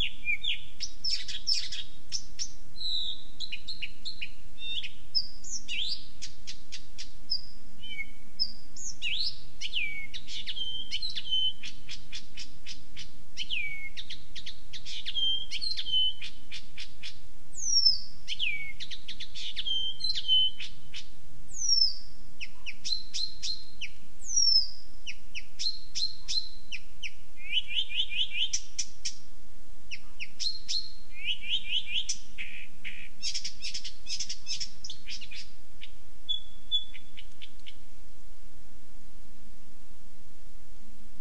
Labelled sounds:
Blyth's Reed Warbler (Acrocephalus dumetorum)
- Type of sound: song